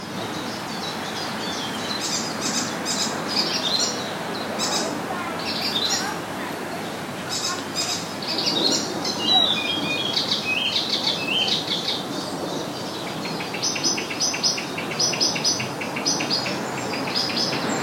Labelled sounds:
Icterine Warbler (Hippolais icterina)
- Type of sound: song
- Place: Diemen, Diemen, Noord-Holland, Netherlands
- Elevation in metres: 0
- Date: 2020-06-20 15:30
- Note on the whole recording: Volume added, one click removed